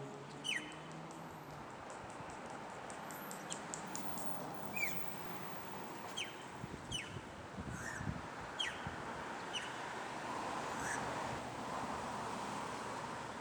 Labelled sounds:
Australasian Figbird (Sphecotheres vieilloti)
- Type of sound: song